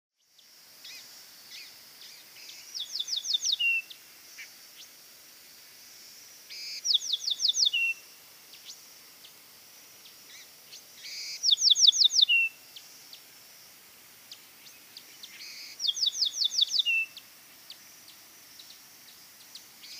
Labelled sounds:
Bewick's Wren (Thryomanes bewickii)
- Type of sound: song
- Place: Laguna Meadows Trail, Big Bend National Park, Brewster Co., Texas, United States
- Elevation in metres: 2000
- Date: 2011-06-20 17:48